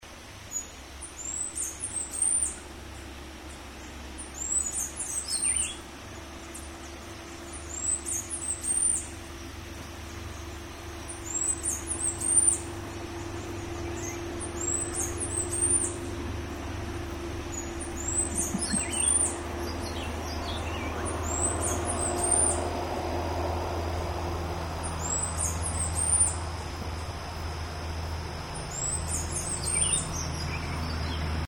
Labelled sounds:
Black-headed Brushfinch (Arremon atricapillus)
- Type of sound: song
- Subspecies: atricapillus
- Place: Old Cocorná Road, Cocorná, Antioquia, Colombia
- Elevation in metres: 1150
- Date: 2012-03-29 8:30